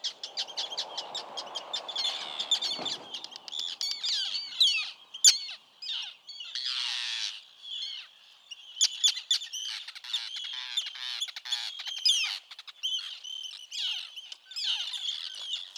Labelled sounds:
Arctic Tern (Sterna paradisaea)